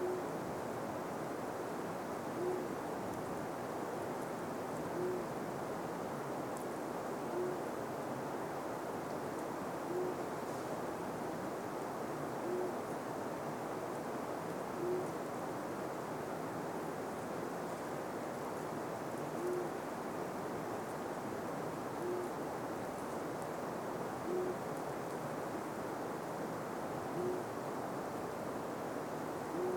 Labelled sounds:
Long-eared Owl (Asio otus)
- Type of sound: song